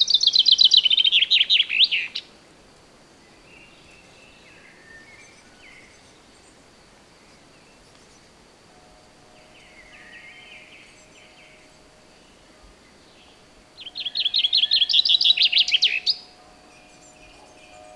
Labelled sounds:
Common Chaffinch (Fringilla coelebs)
- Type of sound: song